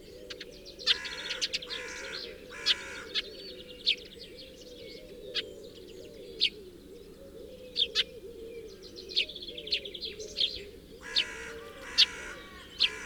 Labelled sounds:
Eurasian Tree Sparrow (Passer montanus)
- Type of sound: call